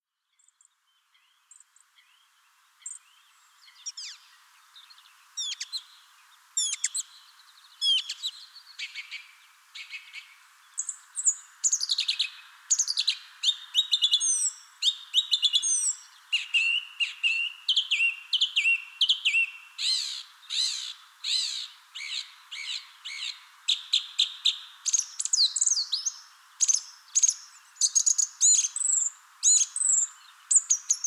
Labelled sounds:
Song Thrush (Turdus philomelos)
- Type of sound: song
- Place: Niehorster Heide (near Gütersloh), Detmold, Nordrhein-Westfalen, Germany
- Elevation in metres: 80
- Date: 2021-03-31 20:35